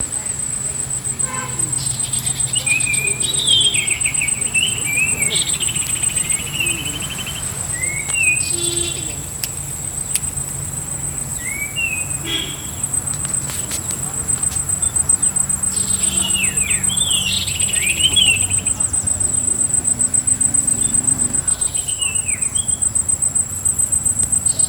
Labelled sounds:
Common Iora (Aegithina tiphia)
- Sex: female, male
- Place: Kerala Agricultural University, Thrissur, Kerala, India
- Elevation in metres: 40
- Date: 2016-06-12 08:30